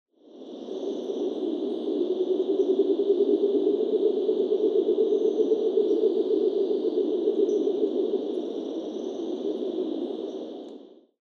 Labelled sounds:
Usambara Eagle-Owl (Bubo vosseleri)